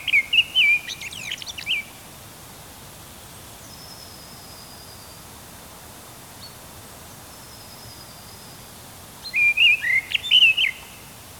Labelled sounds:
Mistle Thrush (Turdus viscivorus)
- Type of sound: song